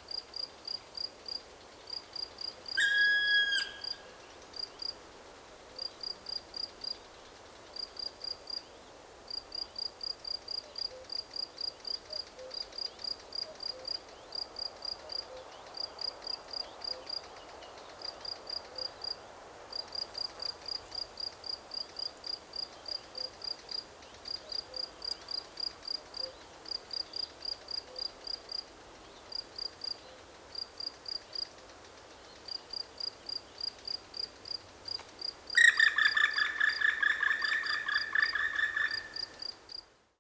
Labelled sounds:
Black Woodpecker (Dryocopus martius)